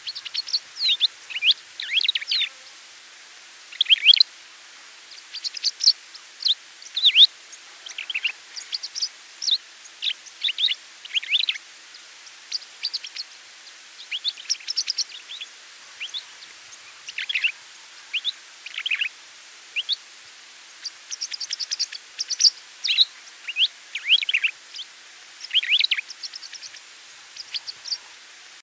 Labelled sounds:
Tawny-headed Swallow (Alopochelidon fucata)